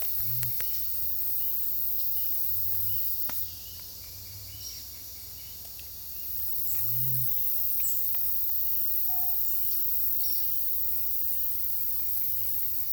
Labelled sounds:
Great Curassow (Crax rubra)
- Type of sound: song
- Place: Provincia de Puntarenas, Costa Rica
- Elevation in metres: 130
- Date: 2015-12-25 09:07